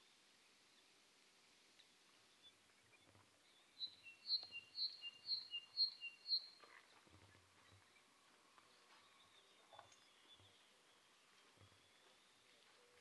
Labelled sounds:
Forest Wagtail (Dendronanthus indicus)
- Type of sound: song